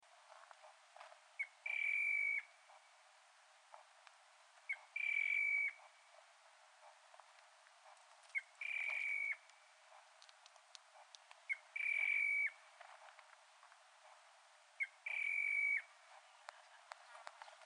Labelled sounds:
Chachapoya Antpitta (Grallaria gravesi)
- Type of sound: song
- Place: Chachapoyas, Amazonas, Peru
- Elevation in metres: 3500
- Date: 2018-12-06 08:30